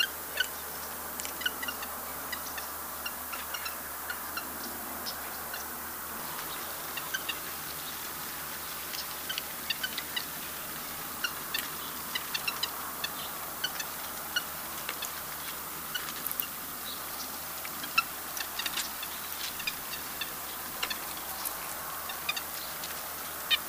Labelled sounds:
Red-breasted Nuthatch (Sitta canadensis)
- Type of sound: call